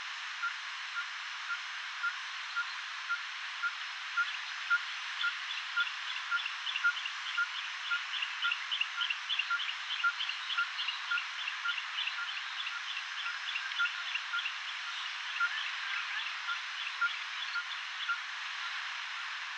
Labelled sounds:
Red-fronted Tinkerbird (Pogoniulus pusillus)
- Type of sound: song